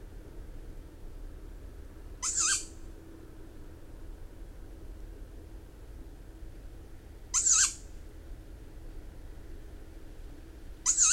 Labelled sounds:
Tawny Owl (Strix aluco)
- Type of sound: begging call